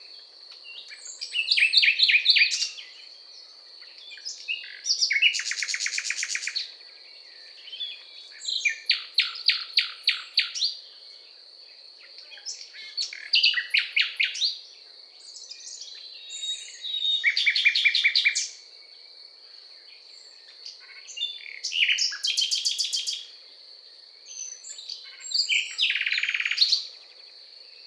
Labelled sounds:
Common Nightingale (Luscinia megarhynchos)
- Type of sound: song